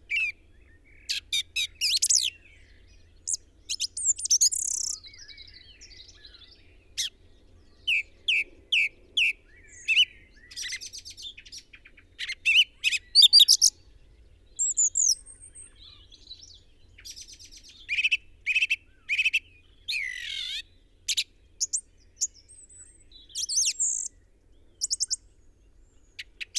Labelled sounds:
Song Thrush (Turdus philomelos)
- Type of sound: song